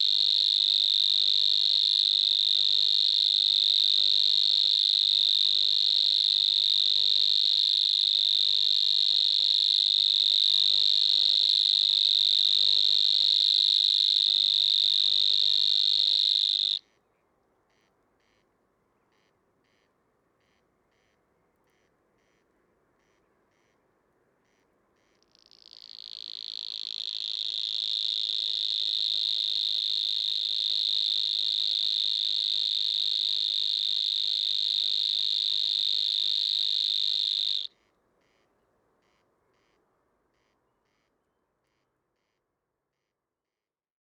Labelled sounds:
Savi's Warbler (Locustella luscinioides)
- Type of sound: song